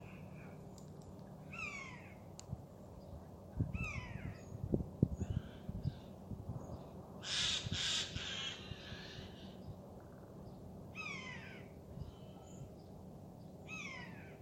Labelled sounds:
Eurasian Jay (Garrulus glandarius)
- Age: adult
- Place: Stockholm, Stockholm Municipality, Stockholm County, Sweden
- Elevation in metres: 0
- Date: 2023-02-28 10:45